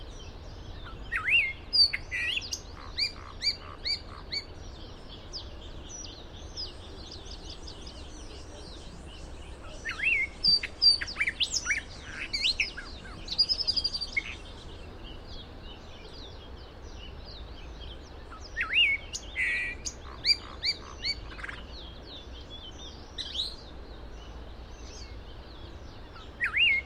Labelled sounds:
Blue Mockingbird (Melanotis caerulescens)
- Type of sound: song
- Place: CAmino a los limones Tlayecac Morelos, Mexico
- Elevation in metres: 1400
- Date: 2016-07-13 07:30